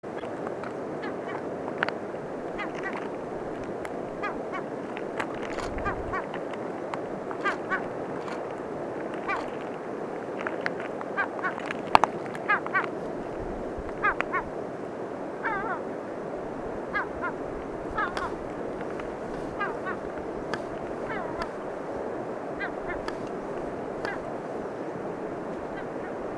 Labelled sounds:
Vega Gull (Larus vegae)
- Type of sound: call
- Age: adult
- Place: Momskiy Natsional'nyy Ulus, Sakha Republic, Russian Federation
- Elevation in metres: 340
- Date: 2021-07-08 07:00